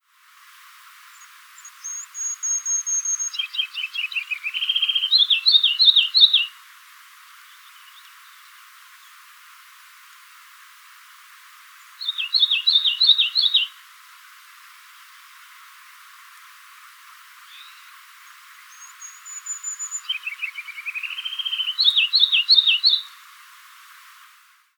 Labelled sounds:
Ruby-crowned Kinglet (Corthylio calendula)
- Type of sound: Song
- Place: Goshen, Bingham County, Idaho, United States
- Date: 2011-05-14 13:14